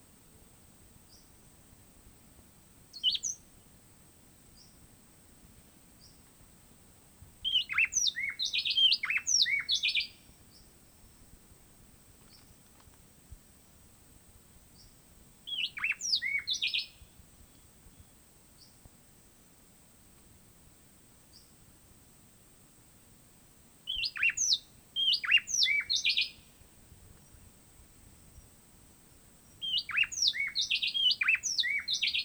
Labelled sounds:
Bay Wren (Cantorchilus nigricapillus)
- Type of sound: song